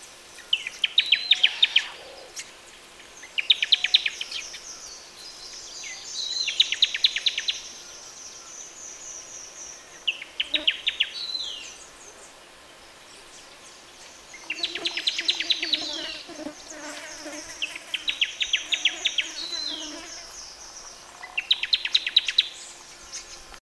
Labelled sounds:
Common Newtonia (Newtonia brunneicauda)
- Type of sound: song